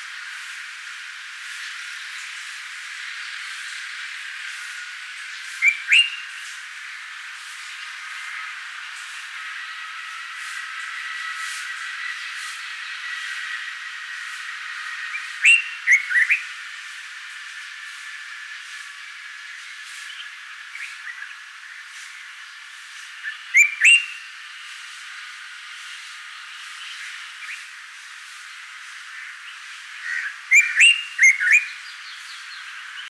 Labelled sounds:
Dark-capped Bulbul (Pycnonotus tricolor)
- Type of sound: song